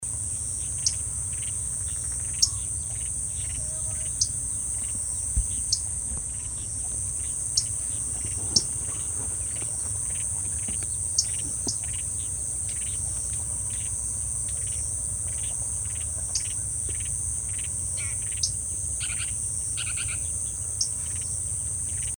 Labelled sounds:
Pallas's Grasshopper Warbler (Helopsaltes certhiola)
- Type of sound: call
- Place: Yangkou, Rudong, China
- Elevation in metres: 0
- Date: 2017-09-21 17:00